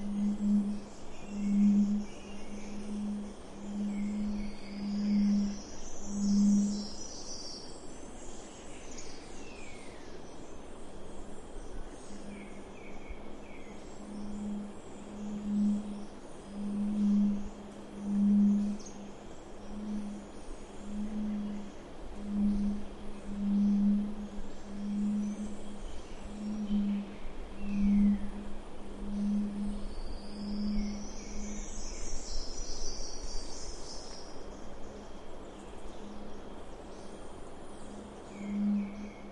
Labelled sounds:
Red-ruffed Fruitcrow (Pyroderus scutatus)
- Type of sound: song